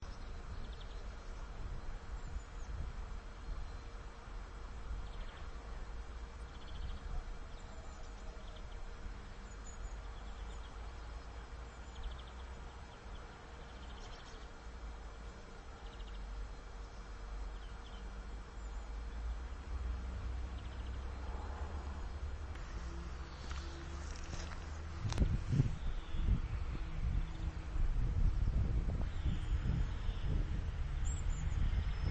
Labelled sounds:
European Greenfinch (Chloris chloris)
- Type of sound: song
- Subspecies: chloris
- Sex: male
- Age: adult
- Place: Gmina Kęty (near Kęty), Powiat oświęcimski, Małopolskie, Poland
- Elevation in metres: 280
- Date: 2022-02-02 14:00
- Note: first singing greenfinch this year